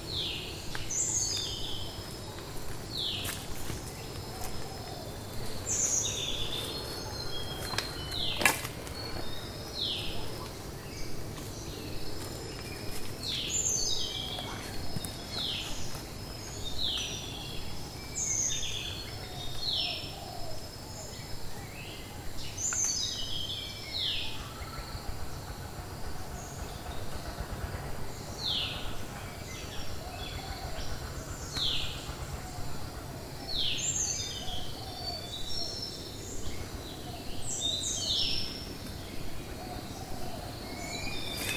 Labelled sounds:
Hainan Blue Flycatcher (Cyornis hainanus)
- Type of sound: song